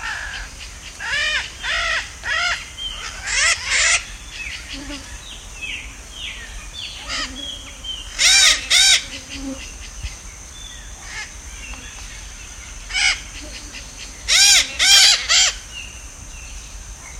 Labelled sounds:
Red-shouldered Macaw (Diopsittaca nobilis)
- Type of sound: call